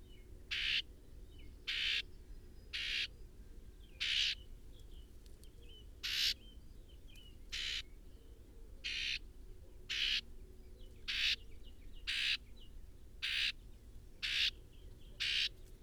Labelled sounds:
Common Whitethroat (Curruca communis)
- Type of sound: call